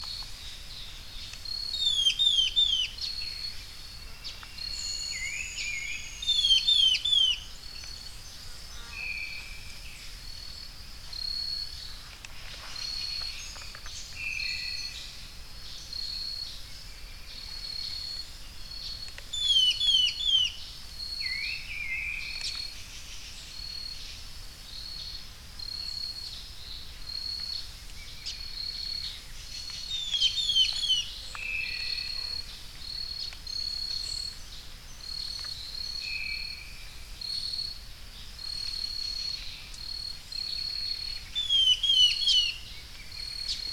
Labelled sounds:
Chestnut-crowned Becard (Pachyramphus castaneus)
- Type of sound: song
- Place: Ubatuba - Folha Seca road, Sao Paulo, Brazil
- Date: 2004-07-23 10:45
- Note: ID certainty 100%. (Archiv. tape 322 side A track 38 seq. A)